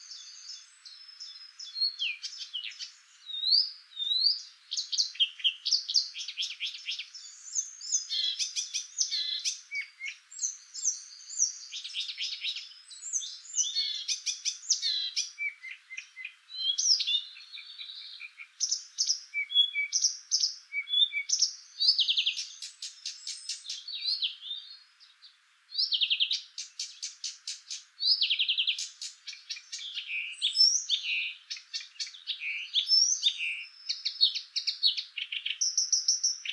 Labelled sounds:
Blyth's Reed Warbler (Acrocephalus dumetorum)
- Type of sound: song